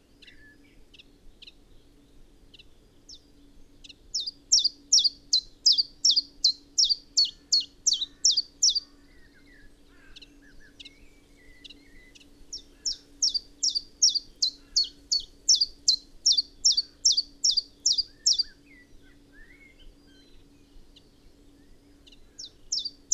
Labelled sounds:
Common Chiffchaff (Phylloscopus collybita)
- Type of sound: song